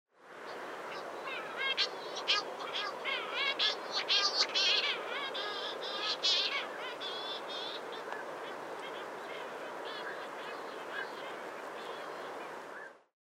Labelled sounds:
Cory's Shearwater (Calonectris borealis)
- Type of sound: call
- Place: Punta de Garajau, Madeira, Portugal
- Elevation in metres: 80
- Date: 2017-06-06 22:15